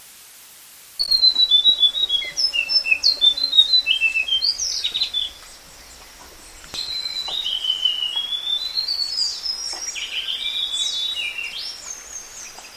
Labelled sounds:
White-browed Shortwing (Brachypteryx montana)
- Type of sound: song
- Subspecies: mindanensis
- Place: Mount Kitanglad, Mindanao, Philippines
- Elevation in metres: 2500
- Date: 2015-01-20 09:30